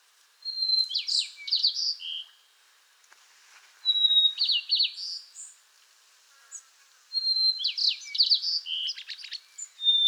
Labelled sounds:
White-crowned Sparrow (Zonotrichia leucophrys)
- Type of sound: song